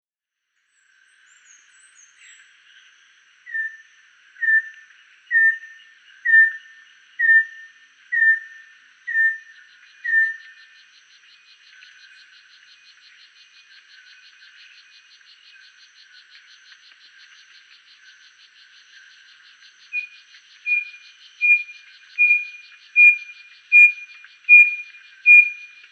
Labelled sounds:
Stripe-breasted Wren (Cantorchilus thoracicus)
- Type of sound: call
- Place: La Selva biological station, Heredia, Costa Rica
- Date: 2010-03-13 10:45
- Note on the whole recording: (Background: Western Slaty Antshrike call)